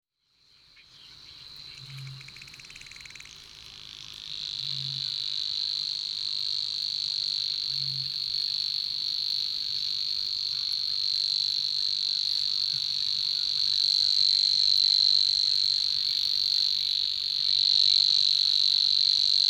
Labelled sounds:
Savi's Warbler (Locustella luscinioides)
- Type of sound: song
- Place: Constanța, Romania
- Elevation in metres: 0
- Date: 1998-04-21 07:30